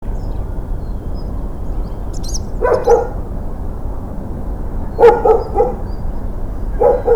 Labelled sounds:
Barn Swallow (Hirundo rustica)
- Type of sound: call
- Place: Sibirtsevo, Chernigovskiy rayon, Primorskiy kray, Russian Federation
- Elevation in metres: 70
- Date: 2015-04-22 07:30